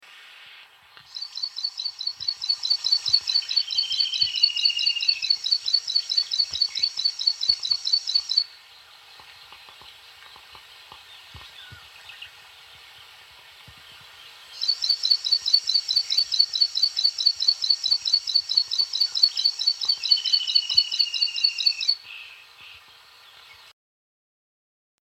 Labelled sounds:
Delicate Prinia (Prinia lepida)
- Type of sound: song
- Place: Dibru Saikhowa, India